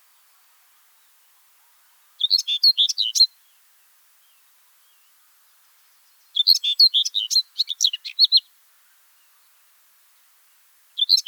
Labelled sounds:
Common Whitethroat (Curruca communis)
- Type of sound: song
- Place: Kiesgrube Thaining (near Vilgertshofen), Landsberg/Lech, Oberbayern, Bayern, Germany
- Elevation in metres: 700
- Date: 2016-05-10 07:25
- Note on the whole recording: this bird couldn't stop singing while I watched the ground. For me the numerous variations of its phrases are very interesting. Whitethroats are rare in our area, I heard this species first time this year, may be its was passing through. Same bird as in XC327196, XC316100, XC316103, XC316106, XC316107, XC316132